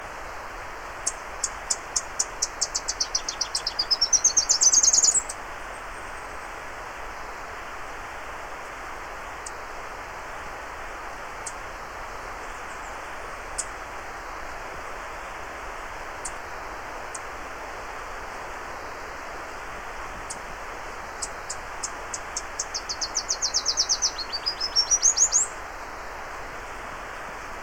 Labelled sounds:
Black-crested Warbler (Myiothlypis nigrocristata)
- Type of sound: song
- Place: Páramo del Zumbador, Tachira 2500 -, Venezuela
- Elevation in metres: 2700
- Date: 1996-12-19 06:00